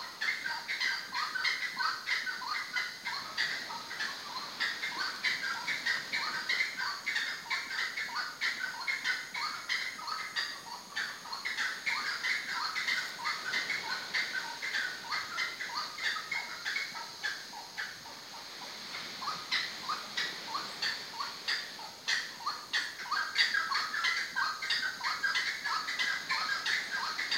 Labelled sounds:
Brown Wood Rail (Aramides wolfi)
- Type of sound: song